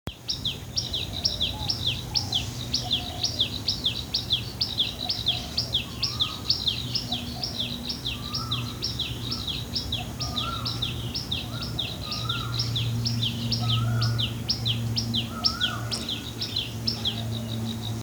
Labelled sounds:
Common Tailorbird (Orthotomus sutorius)
- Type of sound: song
- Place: Tambon Sai Ma, Amphoe Mueang Nonthaburi, Chang Wat Nonthaburi, Thailand
- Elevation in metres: 10
- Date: 2017-12-25 9:30